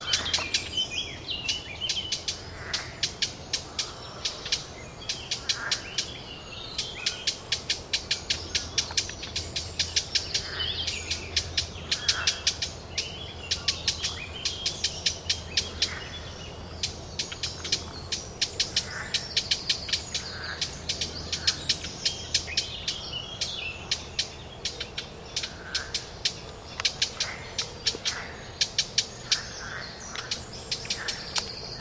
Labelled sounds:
Eurasian Blackcap (Sylvia atricapilla)
- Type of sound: call
- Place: Karlsruhe (near Eggenstein-Leopoldshafen), Karlsruhe, Baden-Württemberg, Germany
- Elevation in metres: 100
- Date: 2015-06-20 06:30
- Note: at least two birds. Perhaps a family. Maybe alarm call and juvenile. Excited but not anxious